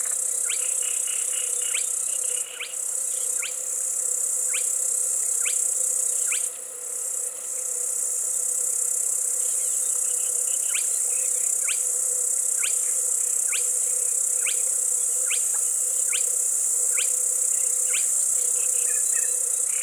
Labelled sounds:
Spotted Crake (Porzana porzana)
- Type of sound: song